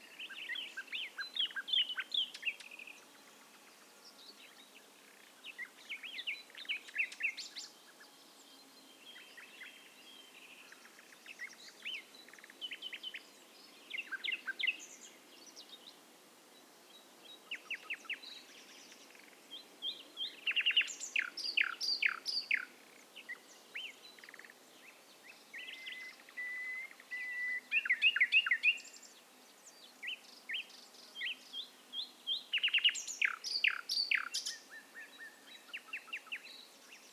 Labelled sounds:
Common Nightingale (Luscinia megarhynchos)
- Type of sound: song